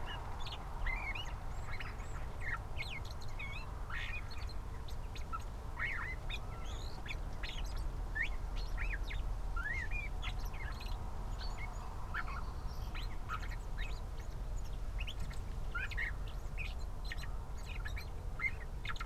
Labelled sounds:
Common Blackbird (Turdus merula)